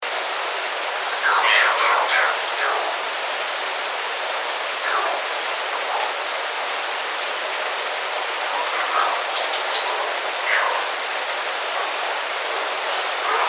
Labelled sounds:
Oilbird (Steatornis caripensis)
- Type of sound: call, flight call
- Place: García Moreno (near Chalguayacu), Cotacachi, Imbabura, Ecuador
- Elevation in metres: 800
- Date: 2021-10-23 14:30
- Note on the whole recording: Colony in oilbird Cave - Cueva de los Tayos. Echolocations sounds from 39 sec